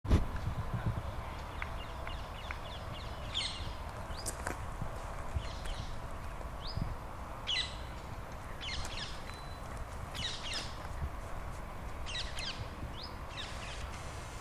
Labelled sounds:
Rose-ringed Parakeet (Psittacula krameri)
- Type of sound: call
- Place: parque del alamillo, sevilla, andalucía, Spain
- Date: 2014-11-10
- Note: Urban park with natural vegetation and a lake. Un gran parque periurbano con vegetación autóptona y dos lagos